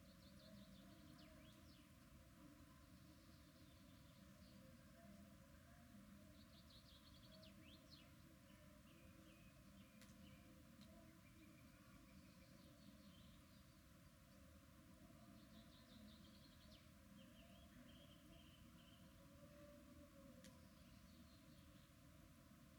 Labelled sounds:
Song Thrush (Turdus philomelos)